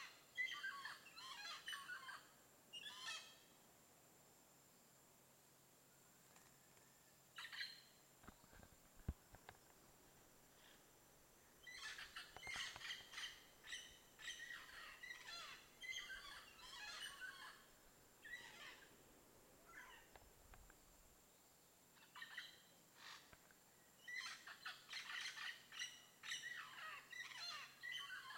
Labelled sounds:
Southern Mealy Amazon (Amazona farinosa)
- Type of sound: song